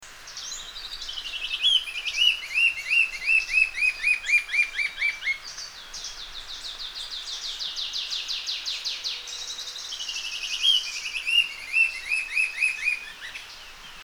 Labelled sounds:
Brown-billed Scythebill (Campylorhamphus pusillus)
- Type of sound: song
- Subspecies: borealis
- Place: Estación Biológica Las Cruces, San Vito de Coto Brus, Puntarenas, Costa Rica
- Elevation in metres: 1300
- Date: 2011-02-08 08:10